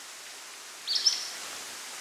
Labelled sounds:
Acadian Flycatcher (Empidonax virescens)
- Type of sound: call, song
- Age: adult
- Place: Frick Park (near Pittsburgh), Allegheny County, Pennsylvania, United States
- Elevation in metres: 340
- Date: 2021-07-10 11:14
- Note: Adult Acadian Flycatcher singing in Falls Ravine; same individual as in XC663307